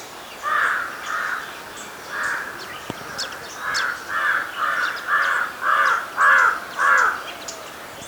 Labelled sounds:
Indian Jungle Crow (Corvus culminatus)
- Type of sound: flight call
- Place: Victoria Park, Sri Lanka
- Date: 2022-02-26 07:13